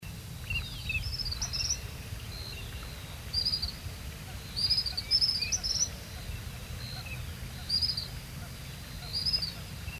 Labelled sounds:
Tropical Kingbird (Tyrannus melancholicus)
- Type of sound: dawn song
- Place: Córdoba: Embalse, Argentina
- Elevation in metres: 537
- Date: 2015-02-02 06:25
- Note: Tree at grassy edge of dam